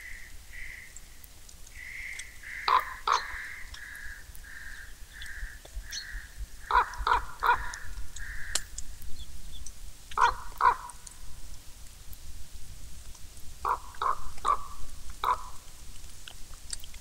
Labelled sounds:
Northern Raven (Corvus corax)
- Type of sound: call